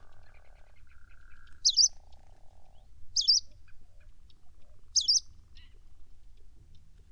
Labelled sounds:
Hume's Leaf Warbler (Phylloscopus humei)
- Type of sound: call
- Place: Lamaiin Hiid, Saixan-Ovoo, Dundgovi, Mongolia
- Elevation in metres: 1300
- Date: 2023-05-29 05:15